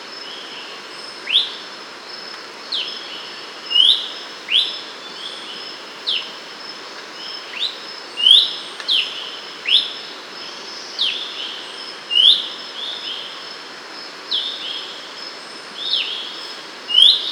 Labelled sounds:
Horsfield's Babbler (Malacocincla sepiaria)
- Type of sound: song